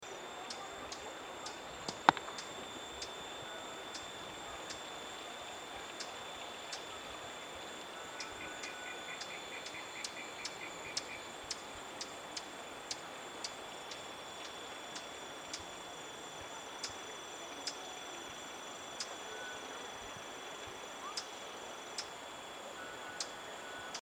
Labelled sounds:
Crimson Topaz (Topaza pella)
- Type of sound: flight call
- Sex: male
- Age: adult
- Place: Uiramutã, State of Roraima, Brazil
- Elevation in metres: 1600
- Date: 2019-12-11 07:00